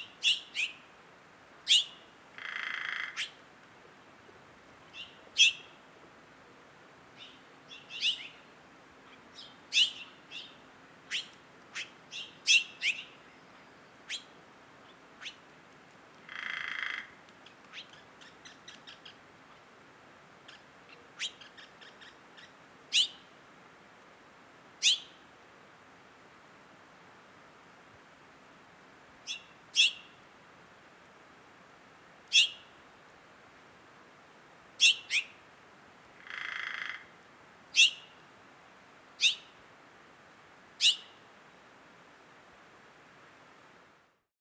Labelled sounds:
Mexican Jay (Aphelocoma wollweberi)
- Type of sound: call